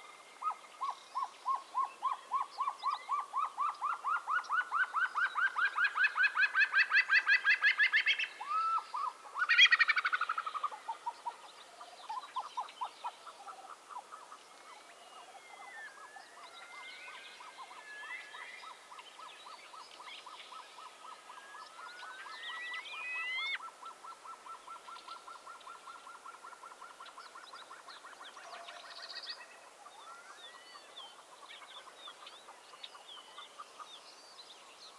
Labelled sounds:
Altai Snowcock (Tetraogallus altaicus)